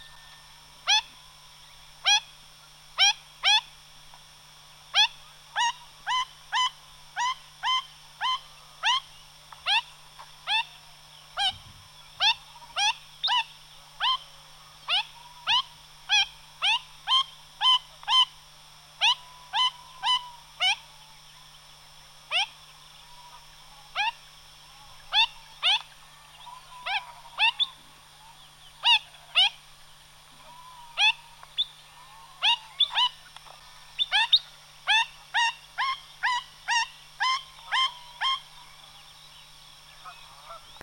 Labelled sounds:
Black Stilt (Himantopus novaezelandiae)
- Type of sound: call